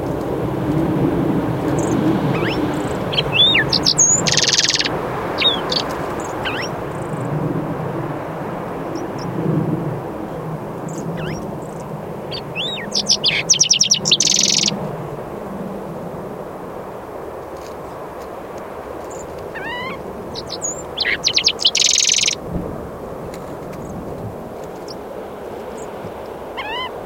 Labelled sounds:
Green-tailed Towhee (Pipilo chlorurus)
- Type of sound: song